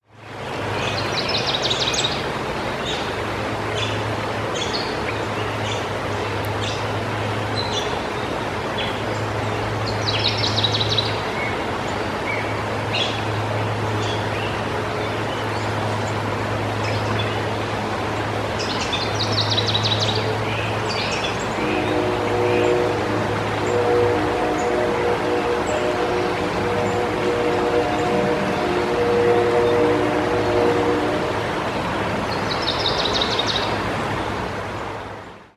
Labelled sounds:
Northern Waterthrush (Parkesia noveboracensis)
- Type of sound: call, song
- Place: East Norriton Township (near Norristown), Montgomery County, Pennsylvania, United States
- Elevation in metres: 50
- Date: 2016-05-16 08:38
- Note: interesting fast/straightforward song